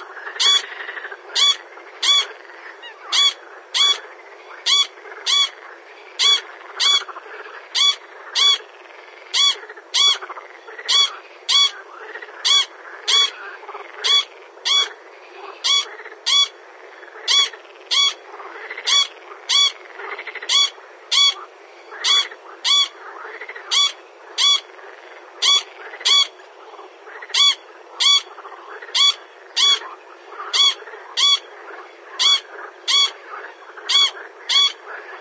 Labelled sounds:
Corn Crake (Crex crex)
- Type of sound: call